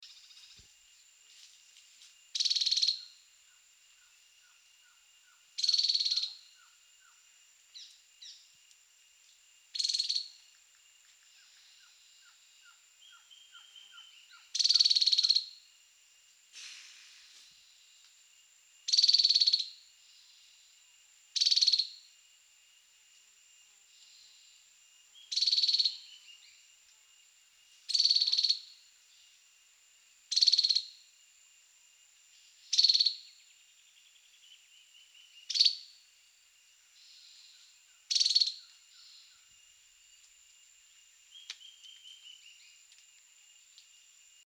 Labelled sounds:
Ferruginous-backed Antbird (Myrmoderus ferrugineus)
- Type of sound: alarm call
- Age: adult
- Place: PN Virua, Roraima, Brazil
- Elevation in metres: 60
- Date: 2022-01-08 08:37